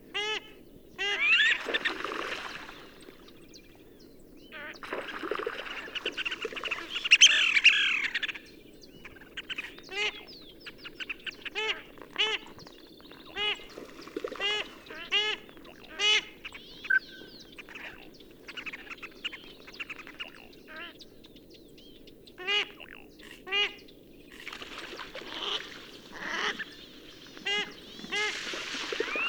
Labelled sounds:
Chiloe Wigeon (Mareca sibilatrix)
- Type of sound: call